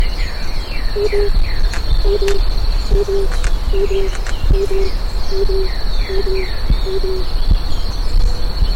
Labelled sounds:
Gilded Barbet (Capito auratus)
- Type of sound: call, song
- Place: RNA Halcon Colorado, Villavicencio, Meta, Colombia
- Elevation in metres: 800
- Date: 2008-08-07 08:30